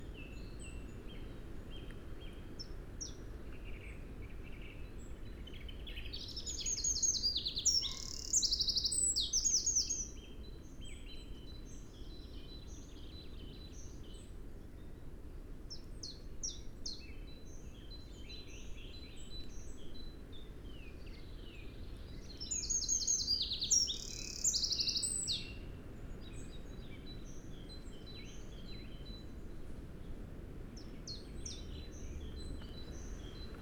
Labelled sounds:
Common Chiffchaff (Phylloscopus collybita)
- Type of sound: song
- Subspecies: collybita
- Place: Ryedale District, (near West Lutton), North Yorkshire, England, United Kingdom
- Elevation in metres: 100
- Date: 2019-04-08 07:17